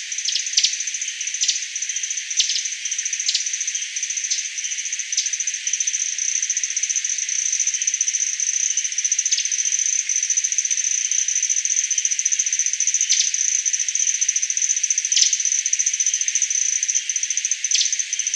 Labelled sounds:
Evergreen Forest Warbler (Bradypterus lopezi)
- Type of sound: call